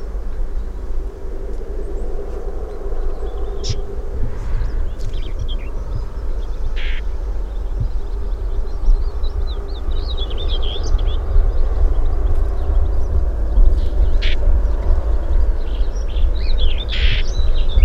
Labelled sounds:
Common Whitethroat (Curruca communis)
- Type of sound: begging call